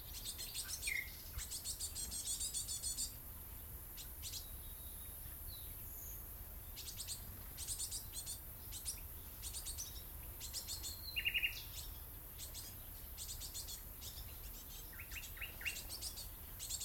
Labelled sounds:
Great Tit (Parus major)
- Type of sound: begging call